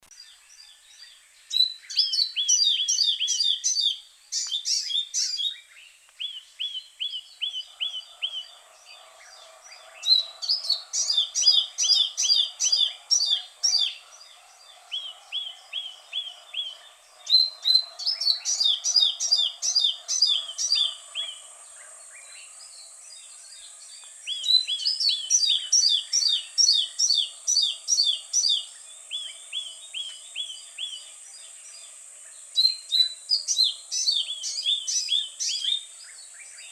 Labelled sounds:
Collared Sunbird (Hedydipna collaris)
- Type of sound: song
- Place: Ngurodoto Campsite, Arusha National Park, Arusha Region, Tanzania
- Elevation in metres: 1400
- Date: 1999-09-04 07:00